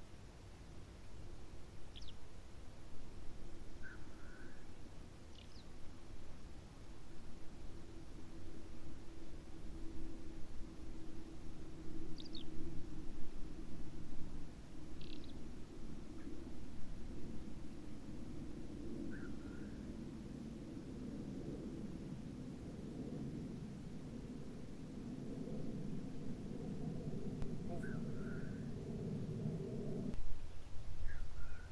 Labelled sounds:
Black Grouse (Lyrurus tetrix)